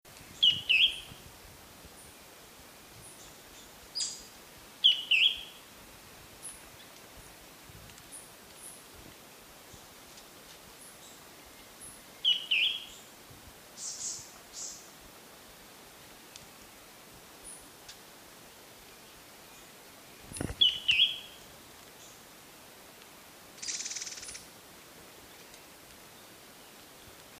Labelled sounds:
Ferruginous Antbird (Drymophila ferruginea)
- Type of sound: call, song
- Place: Araponga, Minas Gerais, Brazil
- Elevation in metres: 950
- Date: 2013-06-23 10:30